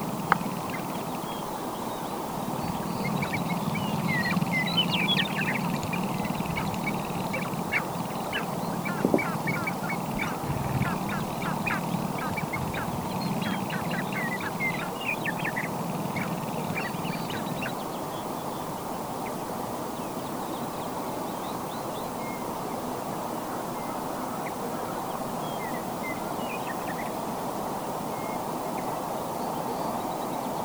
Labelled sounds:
Sharp-tailed Grouse (Tympanuchus phasianellus)
- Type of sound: display at lek